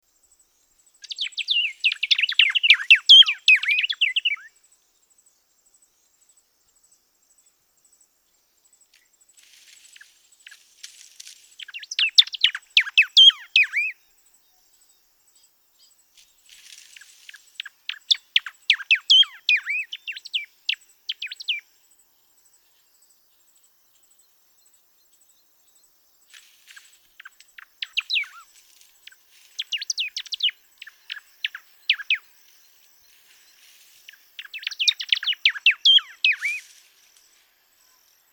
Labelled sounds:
Moustached Grass Warbler (Melocichla mentalis)
- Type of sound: song
- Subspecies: amauroura
- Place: Gibe Gorge, Ethiopia
- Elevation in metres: 1600
- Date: 2015-01-11 17:30
- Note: song in response to playback from the same birds as in XC276795